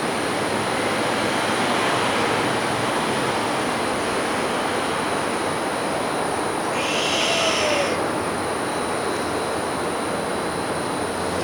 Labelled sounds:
Spotted Wood Owl (Strix seloputo)
- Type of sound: call